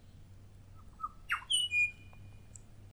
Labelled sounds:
Grey Shrikethrush (Colluricincla harmonica)
- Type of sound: song
- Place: Ansons Bay, Tasmania, Australia
- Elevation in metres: 30
- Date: 2016-11-28 10:00